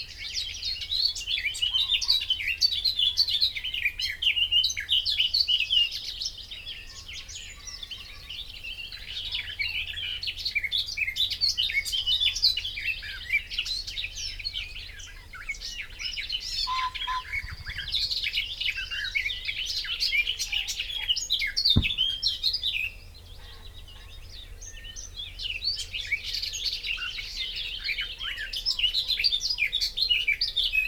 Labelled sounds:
Garden Warbler (Sylvia borin)
- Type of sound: song